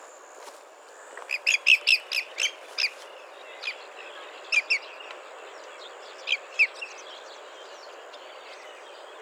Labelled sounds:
Common Greenshank (Tringa nebularia)
- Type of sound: flight call
- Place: San Tin, Yuen Long District, Hong Kong, China
- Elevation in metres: 5
- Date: 2020-12-09 10:00